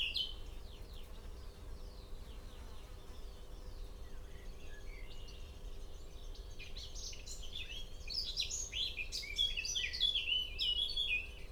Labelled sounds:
Eurasian Blackcap (Sylvia atricapilla)
- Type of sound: song